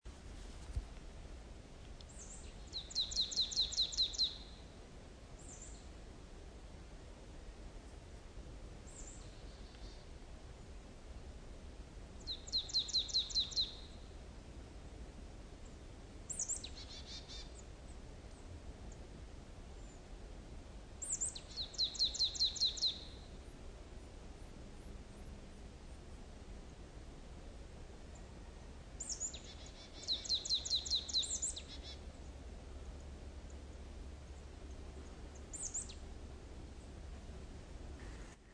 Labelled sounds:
Marsh Tit (Poecile palustris)
- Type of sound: call, song
- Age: adult
- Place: Åminne Bokskog, Värnamo, Sweden
- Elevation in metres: 190
- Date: 2021-01-25 10:00
- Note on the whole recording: The loud tu-tu-tu is the song, The nasal ti-ti tää-tää is the call. Both from the same species